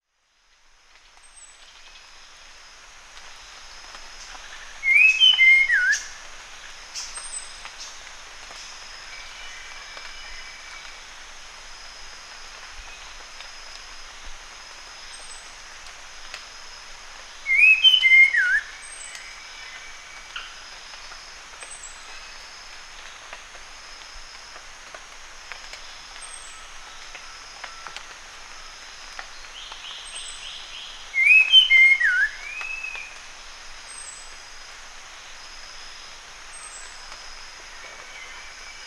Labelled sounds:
White-necked Babbler (Stachyris leucotis)
- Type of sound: song
- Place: Danum Valley, Sabah, Borneo, Malaysia
- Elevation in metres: 300